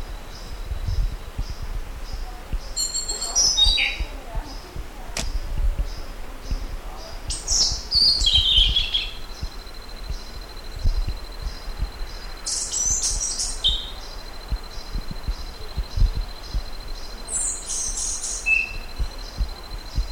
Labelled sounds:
Pale-eyed Thrush (Turdus leucops)